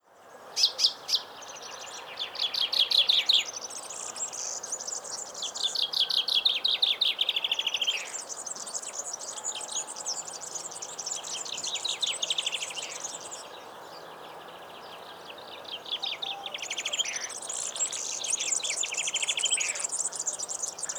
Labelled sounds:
Common Chaffinch (Fringilla coelebs)
- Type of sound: call, flight call, song
- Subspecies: africana
- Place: Qalat -As-Sanan, Kalaa Senan, Kef, Tunisia
- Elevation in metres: 750
- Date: 2016-02-22 08:15